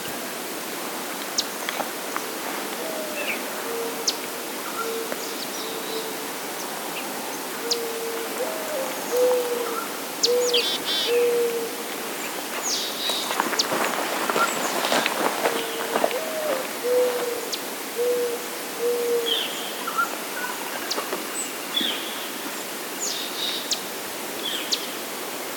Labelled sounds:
Grace's Warbler (Setophaga graciae)
- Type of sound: call
- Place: Charlton Flat, Angeles National Forest, Los Angeles County, California, United States
- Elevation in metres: 1600
- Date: 2020-04-16 19:11